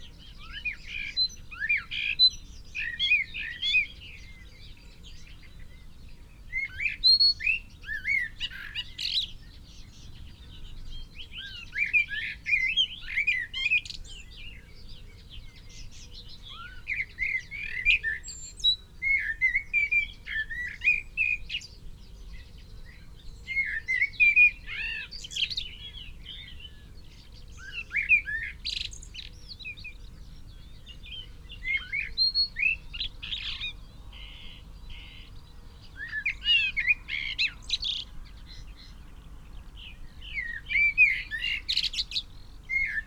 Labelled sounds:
Common Blackbird (Turdus merula)